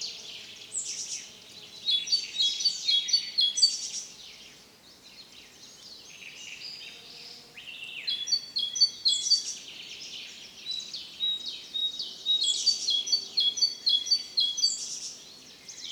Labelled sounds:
Great Tit (Parus major)
- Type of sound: song